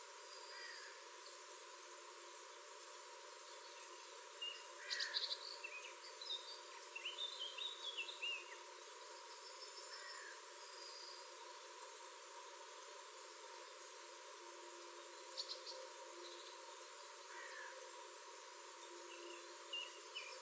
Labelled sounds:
Eurasian Blackcap (Sylvia atricapilla)
- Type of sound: song